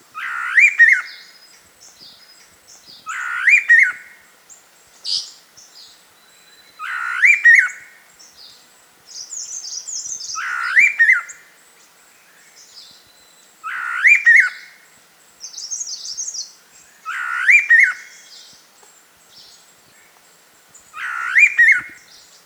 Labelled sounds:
Silver-eared Laughingthrush (Trochalopteron melanostigma)
- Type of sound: song